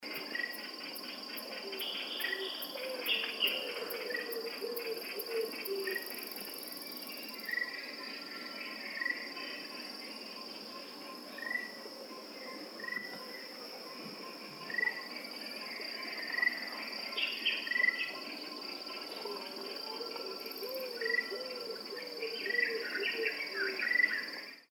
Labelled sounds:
Western Bronze-naped Pigeon (Columba iriditorques)
- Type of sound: song
- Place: Buhoma, Bwindi Impenetrable Forest, Uganda
- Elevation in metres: 1500
- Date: 2015-03-01 09:30